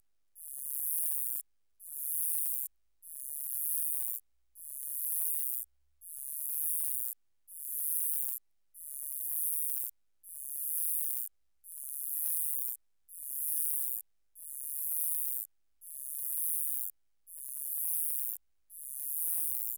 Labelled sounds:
Rough Saddle Bush-cricket (Uromenus rugosicollis)
- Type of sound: calling song